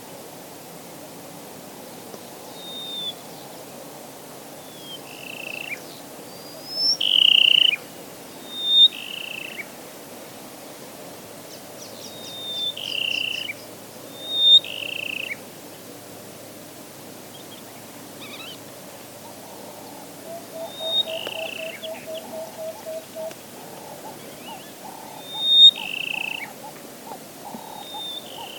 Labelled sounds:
African Rock Pipit (Anthus crenatus)
- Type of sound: song